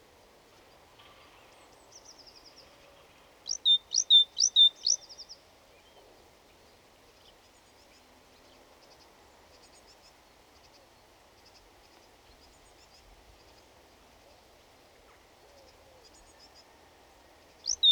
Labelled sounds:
Great Tit (Parus major)
- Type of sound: song